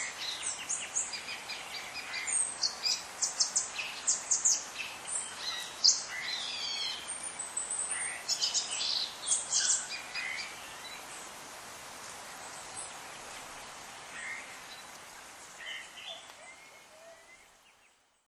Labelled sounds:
Violaceous Euphonia (Euphonia violacea)
- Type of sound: song